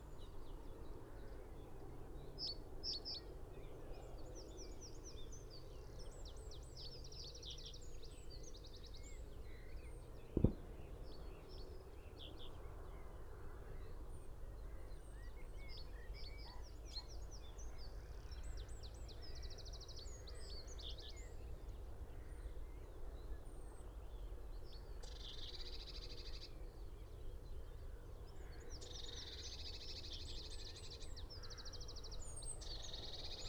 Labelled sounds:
Common Reed Bunting (Emberiza schoeniclus)
- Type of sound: song
- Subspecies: schoeniclus
- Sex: male
- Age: adult
- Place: Ryedale District (near Helperthorpe), North Yorkshire, England, United Kingdom
- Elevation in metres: 80
- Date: 2023-04-14 08:00